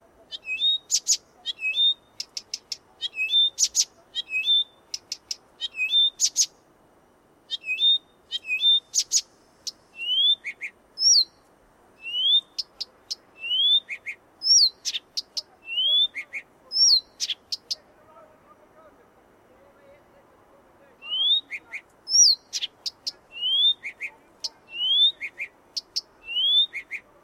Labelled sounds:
Blyth's Reed Warbler (Acrocephalus dumetorum)
- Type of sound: song
- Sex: male
- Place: Warszawa (near Warsaw), Warszawa, Masovian Voivodeship, Poland
- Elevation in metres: 110
- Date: 2014-06-12 00:30